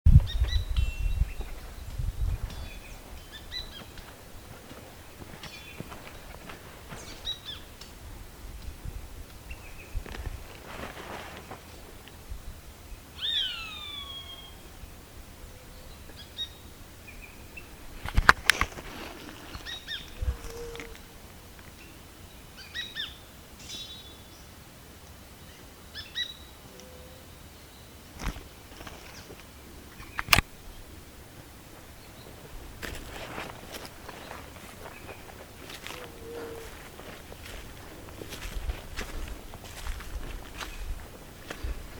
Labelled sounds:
White-whiskered Spinetail (Synallaxis candei)
- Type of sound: song
- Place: Coloso, Sucre, Montes de Maria, Colombia
- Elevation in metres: 300
- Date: 2011-08-08 08:00